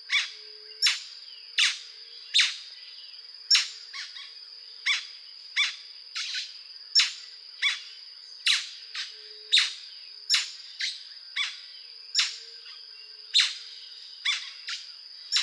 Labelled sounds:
Black-headed Saltator (Saltator atriceps)
- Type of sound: call